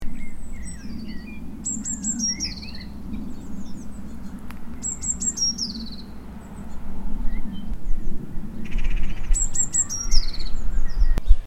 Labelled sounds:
Eurasian Blue Tit (Cyanistes caeruleus)
- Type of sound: call, song
- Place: Göttingen (Bovenden), Niedersachsen, Germany
- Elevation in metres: 160
- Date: 2018-04-08 16:30